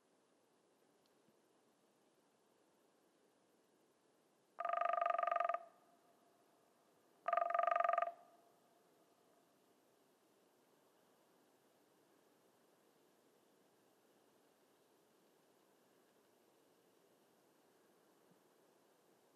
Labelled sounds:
Arizona Woodpecker (Leuconotopicus arizonae)
- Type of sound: drumming